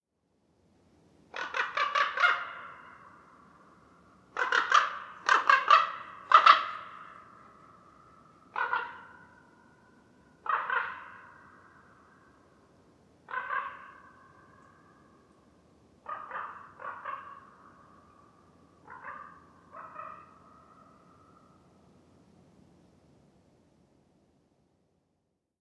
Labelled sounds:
Northern Raven (Corvus corax)
- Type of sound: call
- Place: Bullmark, Umeå Municipality, Västerbotten County, Sweden
- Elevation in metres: 70
- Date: 2022-11-16 15:00